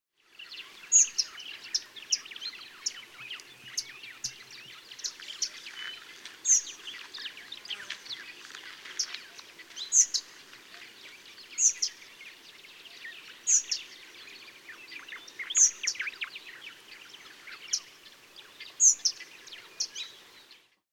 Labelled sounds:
Spotted Flycatcher (Muscicapa striata)
- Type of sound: call
- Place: Bushberg Guestfarm, Namibia
- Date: 2016-11-13 7:30